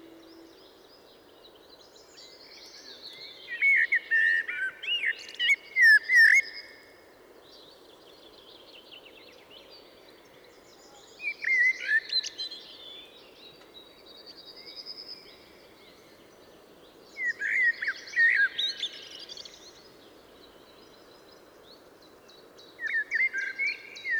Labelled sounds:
Common Blackbird (Turdus merula)
- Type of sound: song